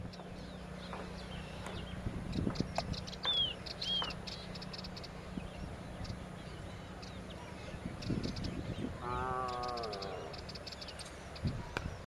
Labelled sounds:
Yellow-eyed Babbler (Chrysomma sinense)
- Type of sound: call
- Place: Bidhan Park, Durgapur, Bardhaman, West Bengal, India
- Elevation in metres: 80
- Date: 2013-09-19 2:51